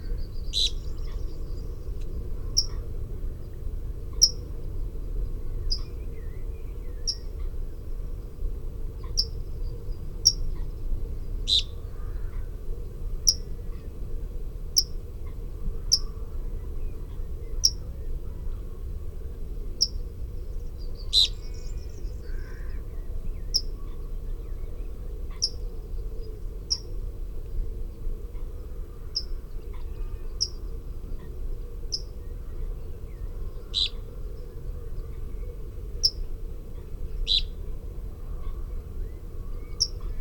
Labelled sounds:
Corn Bunting (Emberiza calandra)
- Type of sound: call